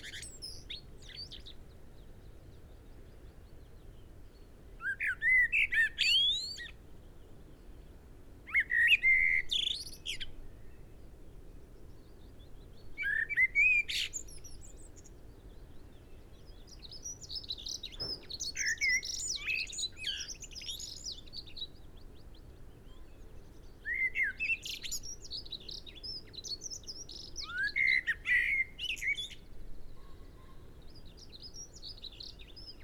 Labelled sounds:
Common Blackbird (Turdus merula)
- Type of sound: song